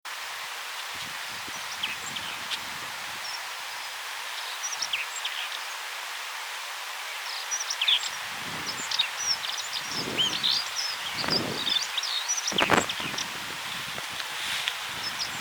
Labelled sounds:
Dunnock (Prunella modularis)
- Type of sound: song, subsong
- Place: Burnham-Overy-Staithe, Norfolk, United Kingdom
- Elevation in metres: 1
- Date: 2009-02-16 16:30
- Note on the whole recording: Poor due to wind, one bird in subsong and one singing in flight